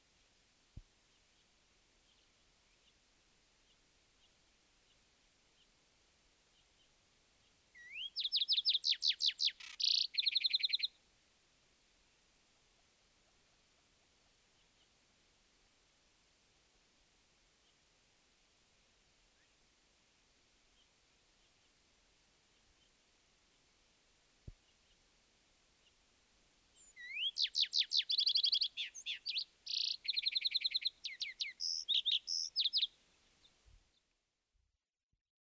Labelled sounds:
Lark Sparrow (Chondestes grammacus)
- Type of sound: song